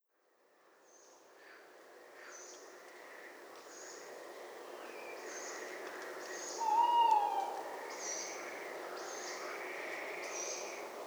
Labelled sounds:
Tawny Owl (Strix aluco)
- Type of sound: song
- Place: Arrondissement de Bernay (near Foulbec), Eure, Normandie, France
- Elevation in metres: 0
- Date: 2022-05-16 22:45